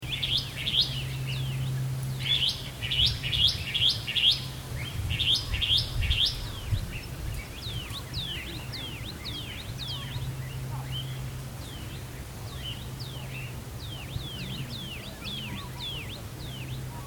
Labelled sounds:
Paperbark Flycatcher (Myiagra nana)
- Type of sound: call, song
- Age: adult
- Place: Delamere, Victoria Daly Region, Northern Territory, Australia
- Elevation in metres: 200
- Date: 2023-08-15 08:30
- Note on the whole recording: Two birds can be heard, the second in the distance; open woodland. The species was seen but not at the time of the recording